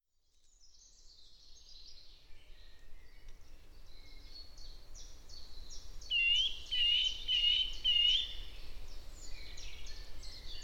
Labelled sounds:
Eurasian Nuthatch (Sitta europaea)
- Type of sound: call
- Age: adult
- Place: Arrondissement de Rennes (near Paimpont), Ille-et-Vilaine, Bretagne, France
- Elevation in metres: 110
- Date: 2023-03-27 11:03